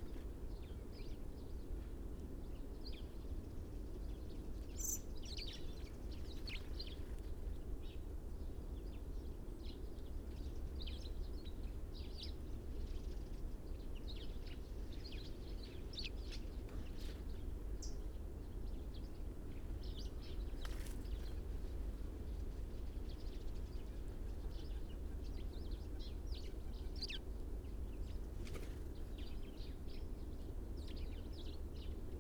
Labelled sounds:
Eurasian Tree Sparrow (Passer montanus)